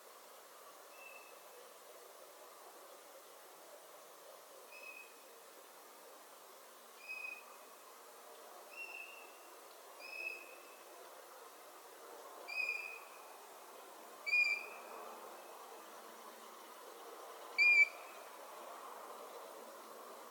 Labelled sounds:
European Golden Plover (Pluvialis apricaria)
- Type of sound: nocturnal flight call
- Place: Ireland, Cork, County Cork
- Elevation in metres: 160
- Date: 2022-04-18 23:30